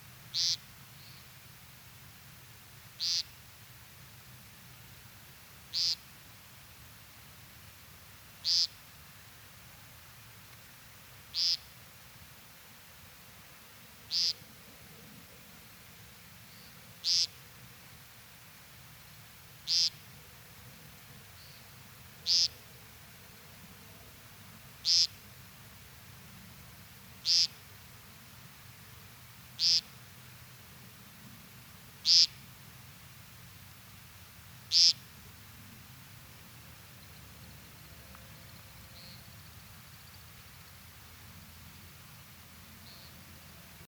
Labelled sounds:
American Woodcock (Scolopax minor)
- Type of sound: call